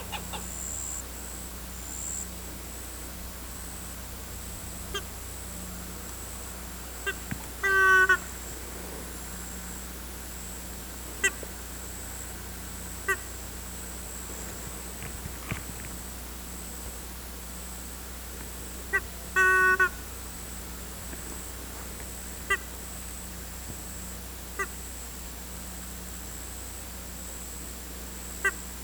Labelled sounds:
Sharp-tailed Ibis (Cercibis oxycerca)
- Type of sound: alarm call